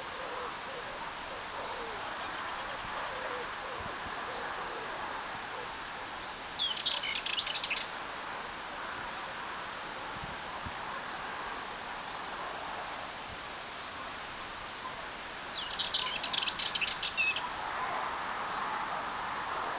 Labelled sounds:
Sardinian Warbler (Curruca melanocephala)
- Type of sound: song